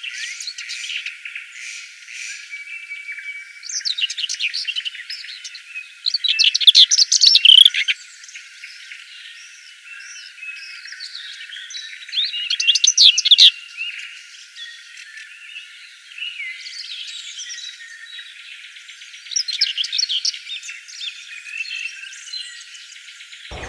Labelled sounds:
Common Whitethroat (Curruca communis)
- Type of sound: song